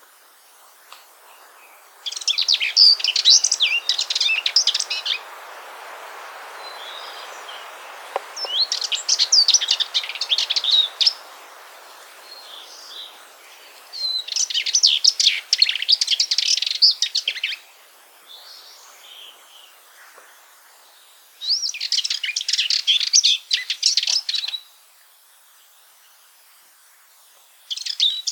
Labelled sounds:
Western Subalpine Warbler (Curruca iberiae)
- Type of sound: song